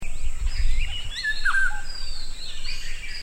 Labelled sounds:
Black-hooded Oriole (Oriolus xanthornus)
- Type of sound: call
- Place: Tea estate near Kaziranga National Park, India
- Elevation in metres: 100
- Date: 2011-04-11 09:00